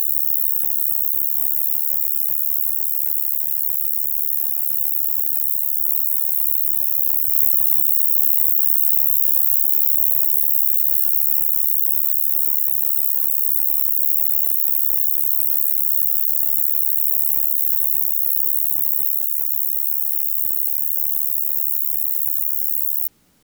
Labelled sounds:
Roesel’s Bush-cricket (Roeseliana roeselii)
- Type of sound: calling song